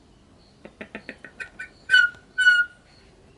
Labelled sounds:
Crested Honey Buzzard (Pernis ptilorhynchus)
- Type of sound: call, begging call?, rattling call, zoo collection
- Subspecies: orientalis
- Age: subadult
- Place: Morioka Zoological Park ZOOMO, Morioka City, Iwate Prefecture, Japan
- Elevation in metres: 260
- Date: 2021-10-06 09:18